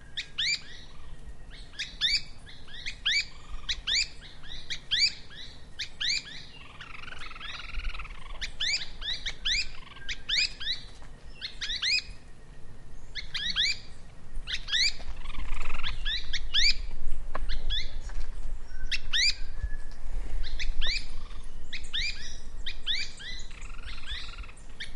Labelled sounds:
Azara's Spinetail (Synallaxis azarae)
- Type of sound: song